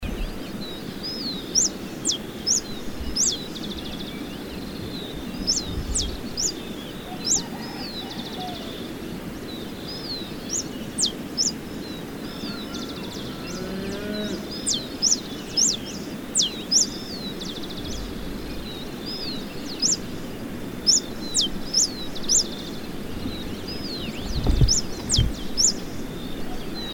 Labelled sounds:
Blue-and-yellow Tanager (Rauenia bonariensis)
- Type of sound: dawn song
- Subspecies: schulzei
- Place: Salta: 1 km S Incahuasi, RN 51, Argentina
- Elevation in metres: 2240
- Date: 2022-12-23 06:15